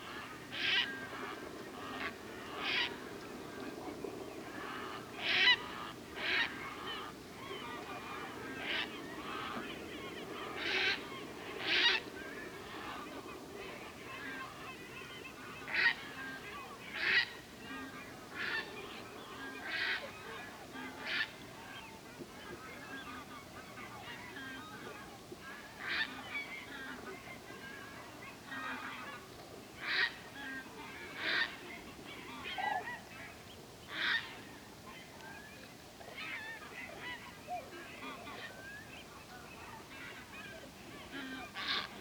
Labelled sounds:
Grey Heron (Ardea cinerea)